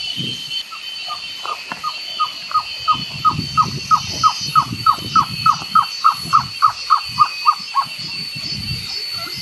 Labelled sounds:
Surucua Trogon (Trogon surrucura)
- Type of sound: song
- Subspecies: surrucura
- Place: Setor Samambaia, mata seca, perto da UFG-Agronomia, Goiânia-Goiás, Brazil
- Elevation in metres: 750
- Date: 2020-10-23 8:27